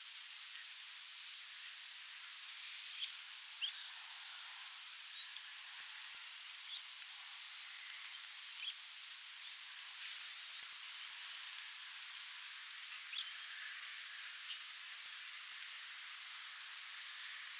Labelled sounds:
European Rock Pipit (Anthus petrosus)
- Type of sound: call